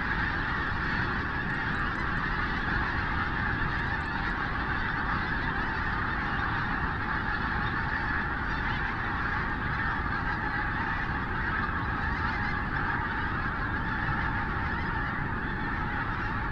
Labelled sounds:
Pink-footed Goose (Anser brachyrhynchus)